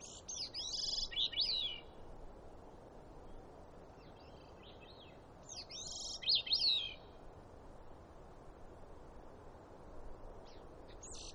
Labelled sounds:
Grey-cheeked Thrush (Catharus minimus)